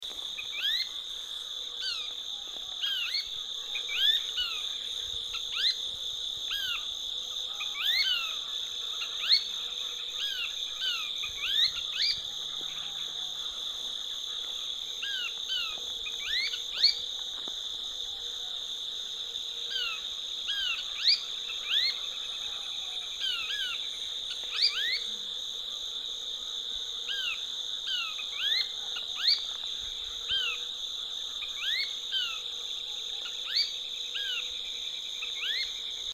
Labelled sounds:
Plain-crowned Spinetail (Synallaxis gujanensis)
- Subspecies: undescribed
- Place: Quebrada Upaquihua (Tarapoto) San Martin, Peru
- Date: 2009-07-07 6:30